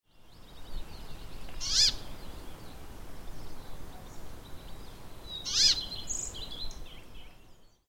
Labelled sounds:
Brambling (Fringilla montifringilla)
- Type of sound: call
- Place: Hotelli Kuusamon Portti, Kajaanintie 151, 93999 Kuusamo, Finland
- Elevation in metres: 214
- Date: 2011-06-04 04:10
- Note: same bird as XC81176